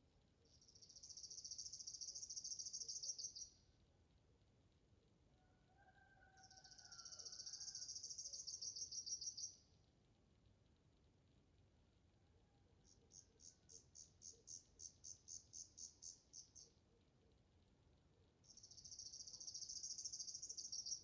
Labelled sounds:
Cyprus Wheatear (Oenanthe cypriaca)
- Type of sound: song